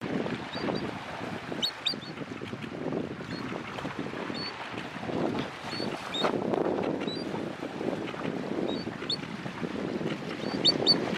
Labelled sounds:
Beach Stone-curlew (Esacus magnirostris)
- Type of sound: call
- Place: Whitmore Island, Exmouth Gulf, Shire of Exmouth, Western Australia, Australia
- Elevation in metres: 0
- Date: 2021-08-13 13:30